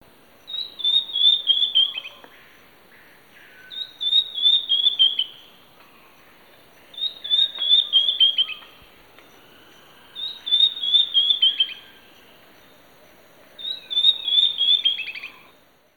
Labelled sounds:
Dusky Leaftosser (Sclerurus obscurior)
- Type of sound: song
- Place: BDFFP, Amazonas state, Brazil
- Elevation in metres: 110
- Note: Taxonomy change- split from S. mexicanus